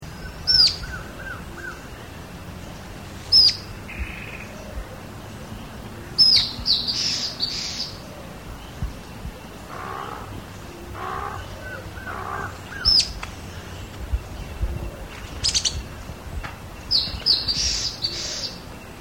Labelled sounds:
Streak-headed Antbird (Drymophila striaticeps)
- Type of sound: call, song
- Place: Apa Apa, near Chulumani, La Paz, Bolivia
- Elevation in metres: 2000
- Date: 1999-08-08 7:14
- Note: Admin note:originally uploaded as Drymophila caudata caudata After playback. Calls are of the female. At 2300 m. LNS# 101901